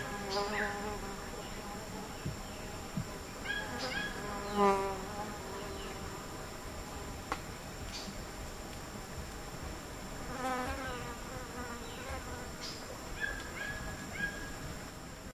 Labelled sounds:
White-throated Toucan (Ramphastos tucanus)
- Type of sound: song